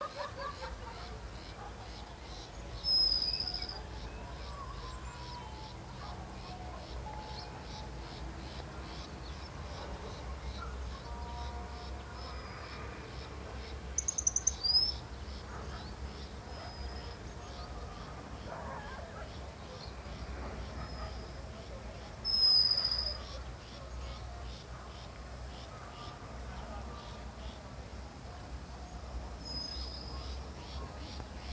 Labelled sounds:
White-capped Redstart (Phoenicurus leucocephalus)
- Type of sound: call, song
- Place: Bhimtal, Nainital, Uttarakhand, India
- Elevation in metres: 1300
- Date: 2018-10-17 06:30
- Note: Two birds apparently in a territorial fight. They both were calling from different locations (the sound of the second bird can be heard faintly in the background (16 and 20 seconds) and occasionally chasing one another through the bushes